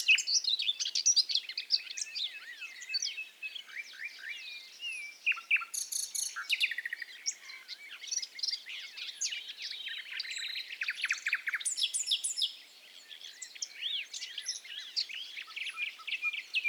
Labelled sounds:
Common Nightingale (Luscinia megarhynchos)
- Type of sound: song